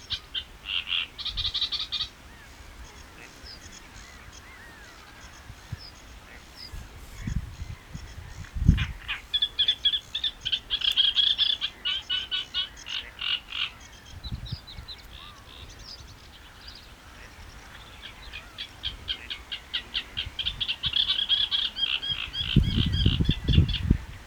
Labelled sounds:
Great Reed Warbler (Acrocephalus arundinaceus)
- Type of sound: song